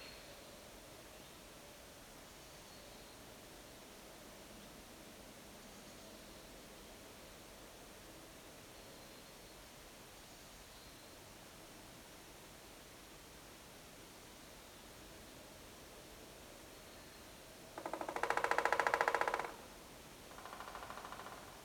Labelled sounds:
Eurasian Three-toed Woodpecker (Picoides tridactylus)
- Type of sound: drumming